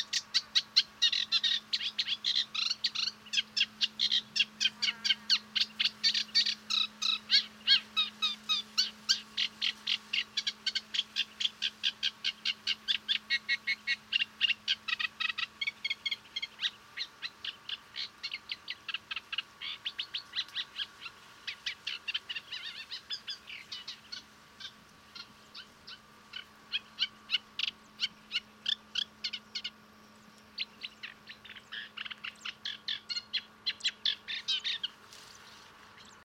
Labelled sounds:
African Reed Warbler (Acrocephalus baeticatus)
- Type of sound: song